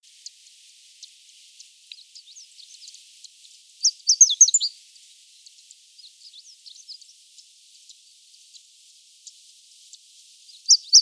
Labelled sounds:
Japanese Reed Bunting (Emberiza yessoensis)
- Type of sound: song
- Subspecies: yessoensis
- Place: Ukishima reedbeds, Ibaraki Prefecture, Japan
- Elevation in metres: 0
- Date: 2019-04-18 09:30
- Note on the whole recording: Hi-Pass/Lo-Pass applied